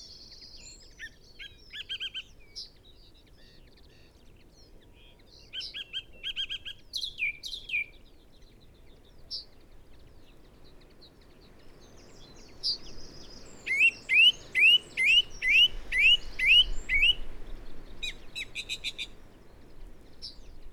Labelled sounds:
Song Thrush (Turdus philomelos)
- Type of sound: song